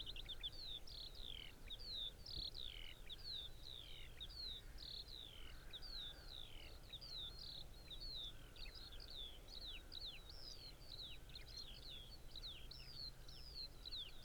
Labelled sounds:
Eurasian Skylark (Alauda arvensis)
- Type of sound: song